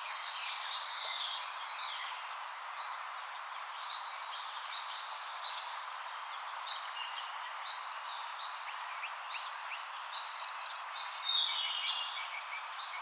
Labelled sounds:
Eurasian Blue Tit (Cyanistes caeruleus)
- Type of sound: call